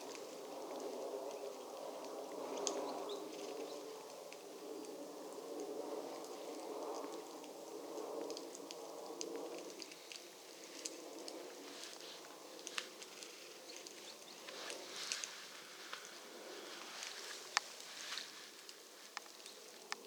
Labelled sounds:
Red Crossbill (Loxia curvirostra)